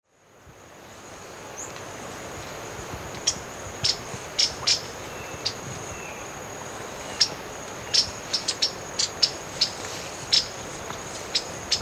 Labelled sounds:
Dusky-faced Tanager (Mitrospingus cassinii)
- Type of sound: calls
- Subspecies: cassinii
- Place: Pichincha: Río Guaycuyacu, Ecuador
- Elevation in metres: 600
- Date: 2002-07-23